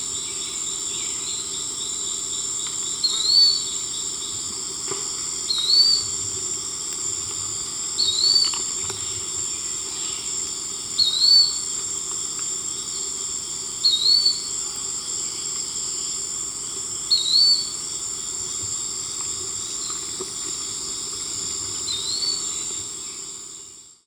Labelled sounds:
Eastern Wood Pewee (Contopus virens)
- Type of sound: call?